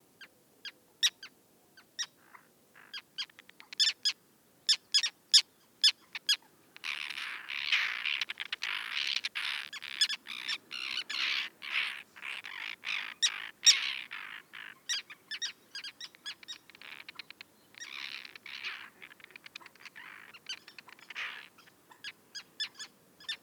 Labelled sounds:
Common Tern (Sterna hirundo)
- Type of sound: flight call
- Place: Big Waters, Tyne & Wear, United Kingdom
- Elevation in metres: 60
- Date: 1990-07-29 05:00
- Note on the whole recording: aerial chase 4 birds